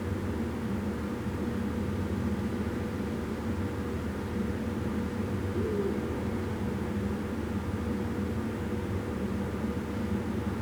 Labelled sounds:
Eurasian Eagle-Owl (Bubo bubo)
- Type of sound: song